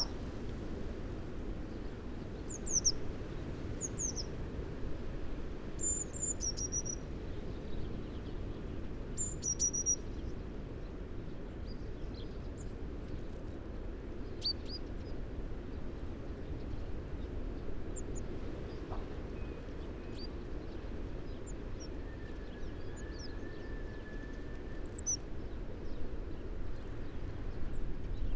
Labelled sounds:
Eurasian Blue Tit (Cyanistes caeruleus)